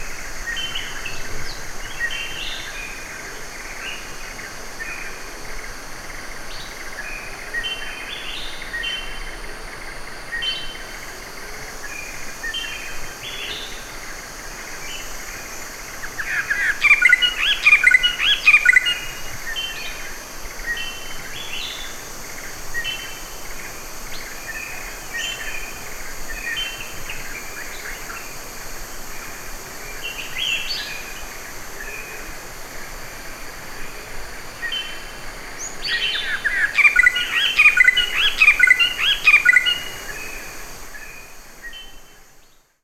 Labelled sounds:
Greater Racket-tailed Drongo (Dicrurus paradiseus)
- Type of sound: song